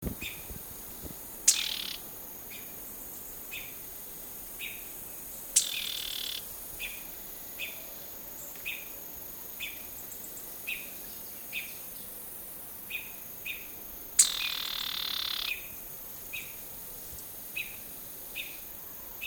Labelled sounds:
Rufous-capped Spinetail (Synallaxis ruficapilla)
- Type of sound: song
- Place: Guarulhos, São Paulo, Brazil
- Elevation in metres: 800
- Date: 2013-03-05 10:30